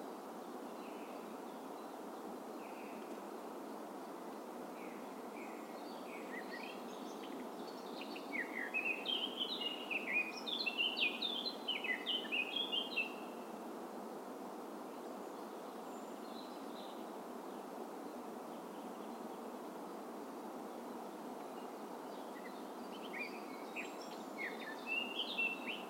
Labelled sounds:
Eurasian Blackcap (Sylvia atricapilla)
- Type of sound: song